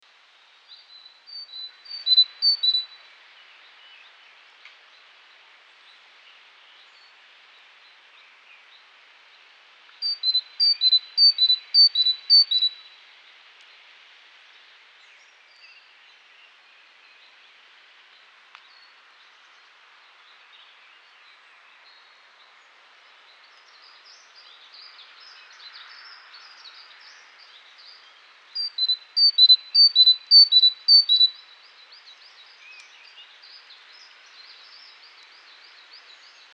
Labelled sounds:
Great Tit (Parus major)
- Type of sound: song
- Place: Pen Tranch, Torfaen, Wales, United Kingdom
- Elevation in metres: 280
- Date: 2013-05-15 14:00